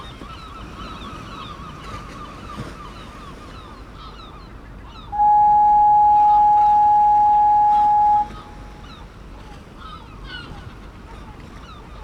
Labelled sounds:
European Herring Gull (Larus argentatus)